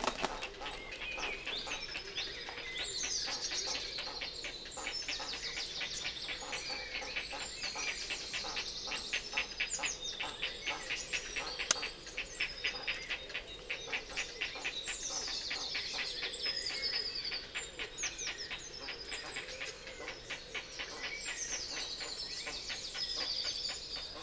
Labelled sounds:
Grey Heron (Ardea cinerea)